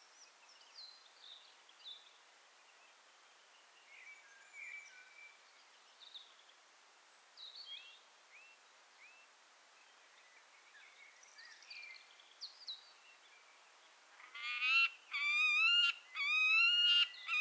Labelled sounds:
Peregrine Falcon (Falco peregrinus)
- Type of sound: call